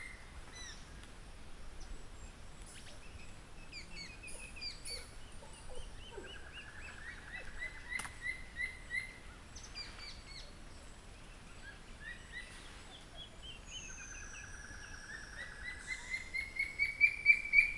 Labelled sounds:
Cocoa Woodcreeper (Xiphorhynchus susurrans)
- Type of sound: song